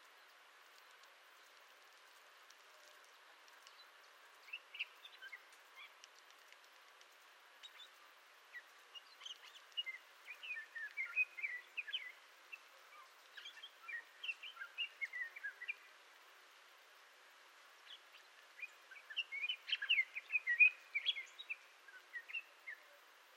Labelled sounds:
Scott's Oriole (Icterus parisorum)
- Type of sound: subsong